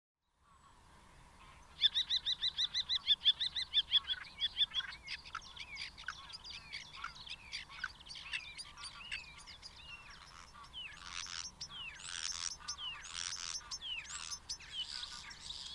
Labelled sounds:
Common Starling (Sturnus vulgaris)
- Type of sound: song
- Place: Zonhoven, Limburg, Vlaanderen, Belgium
- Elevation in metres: 40
- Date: 2021-03-30 10:30